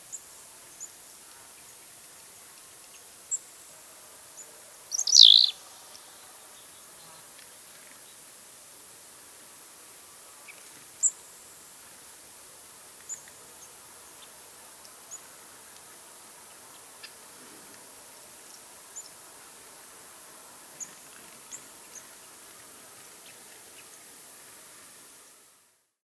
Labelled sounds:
Mexican Chickadee (Poecile sclateri)
- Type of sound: song